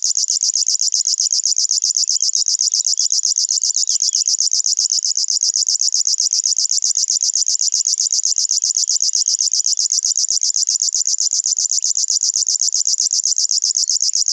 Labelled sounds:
River Warbler (Locustella fluviatilis)
- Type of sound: song